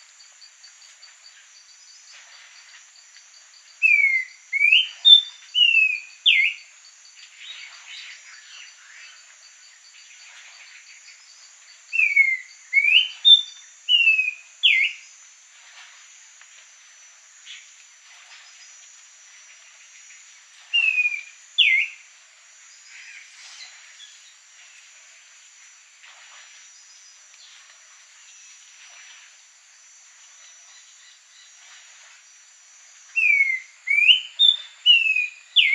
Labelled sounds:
Varzea Schiffornis (Schiffornis major)
- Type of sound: song